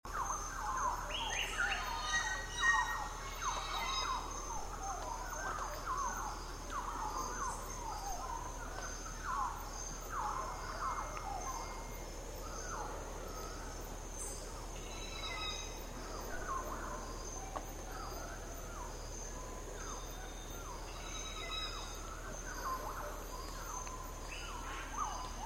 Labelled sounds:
Southern Variable Pitohui (Pitohui uropygialis)
- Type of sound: call
- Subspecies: brunneiceps
- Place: Kiunga-Tabubil road, km 17, Western Province, Papua New Guinea
- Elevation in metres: 70
- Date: 2014-07-22 16:30